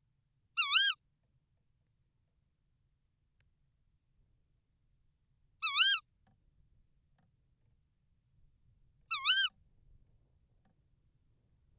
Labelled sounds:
Tawny Owl (Strix aluco)